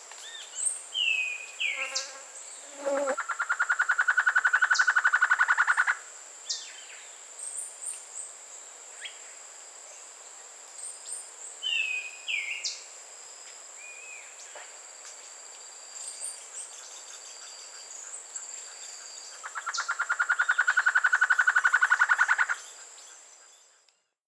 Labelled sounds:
Amazonian Antshrike (Thamnophilus amazonicus)
- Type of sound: song